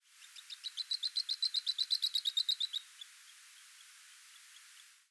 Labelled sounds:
Scale-throated Earthcreeper (Upucerthia dumetaria)
- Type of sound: song
- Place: Minas de Paramillos, Villavicencio, Mendoza, Argentina
- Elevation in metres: 2800
- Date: 2018-10-15 07:00